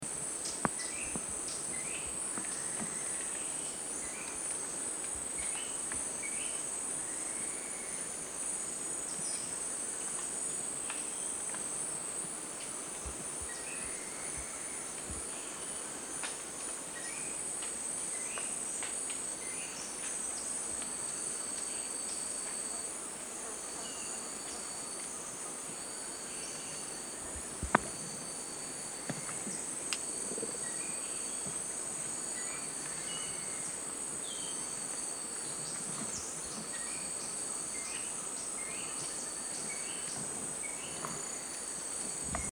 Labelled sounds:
Snow-capped Manakin (Lepidothrix nattereri)
- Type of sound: song
- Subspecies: nattereri
- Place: Novo Progresso, State of Pará, Brazil
- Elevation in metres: 260
- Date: 2019-06-18 06:30